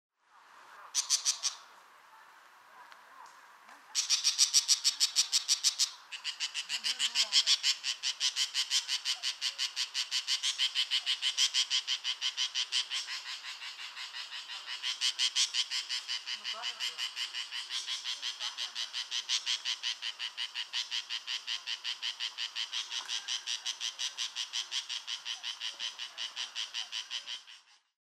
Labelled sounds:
Grey-backed Shrike (Lanius tephronotus)
- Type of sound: call
- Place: Summer Palace park, Lhasa, China
- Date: 2019-07-23 11:00